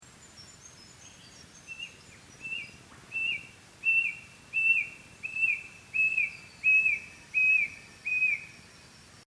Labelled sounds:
Brush Cuckoo (Cacomantis variolosus)
- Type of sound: call
- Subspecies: variolosus
- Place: Cambewarra Range NP--Black Ash, Australia
- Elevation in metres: 520
- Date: 2011-12-22 08:49
- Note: Descending whistle call